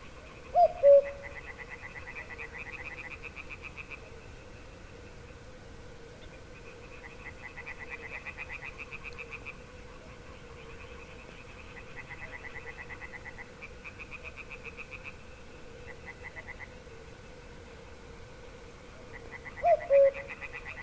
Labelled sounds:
Common Cuckoo (Cuculus canorus)
- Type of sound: song